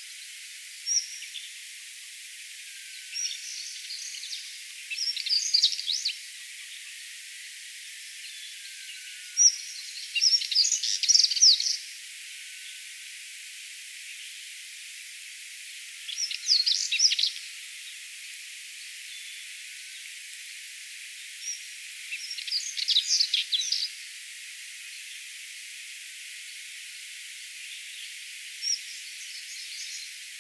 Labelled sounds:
Madagascar Stonechat (Saxicola sibilla)